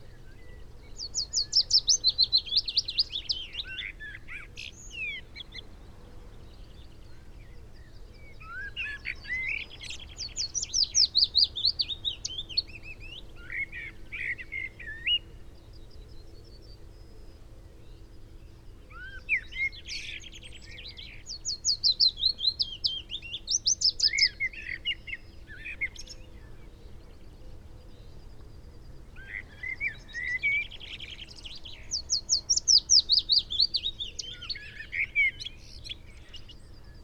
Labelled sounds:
Willow Warbler (Phylloscopus trochilus)
- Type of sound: song